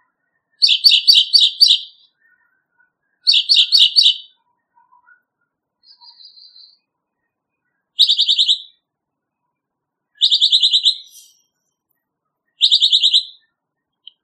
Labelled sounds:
Northern Mockingbird (Mimus polyglottos)
- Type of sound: call